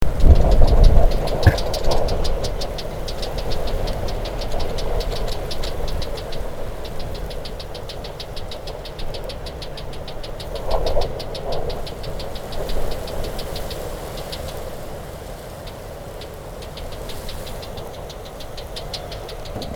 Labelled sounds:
Barred Warbler (Curruca nisoria)
- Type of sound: call
- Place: Al Gharbia, Abu Dhabi, United Arab Emirates
- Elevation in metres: 0
- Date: 2021-04-04 15:30